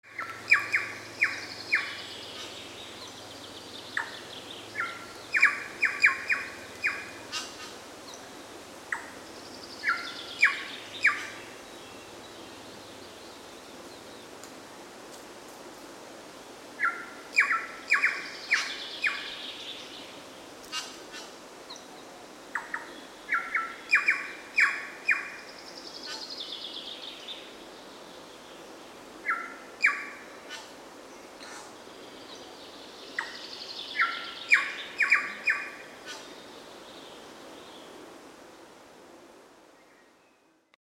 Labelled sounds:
New Zealand Bellbird (Anthornis melanura)
- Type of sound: call
- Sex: male
- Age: adult
- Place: Milnthorp, Golden Bay, Tasman District, Tasman, New Zealand
- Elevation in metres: 10
- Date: 2013-01-08 13:00
- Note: Bellbird, Tasman region of South Island, regular 'chock' call